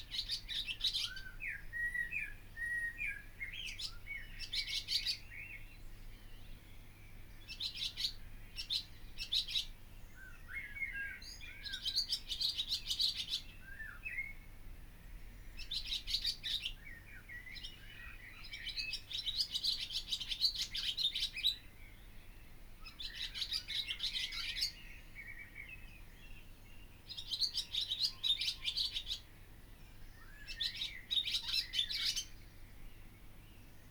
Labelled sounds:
Barn Swallow (Hirundo rustica)
- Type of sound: song